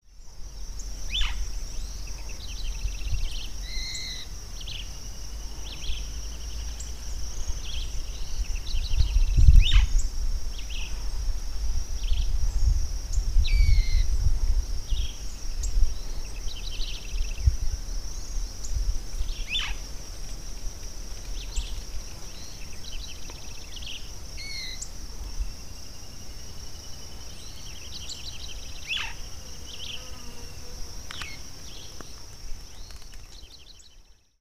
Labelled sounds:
Small-headed Elaenia (Elaenia sordida)
- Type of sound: song
- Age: adult
- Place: Itapoá, Santa Catarina - Reserva Volta Velha, Brazil
- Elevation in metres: 10
- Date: 2022-09-24 09:30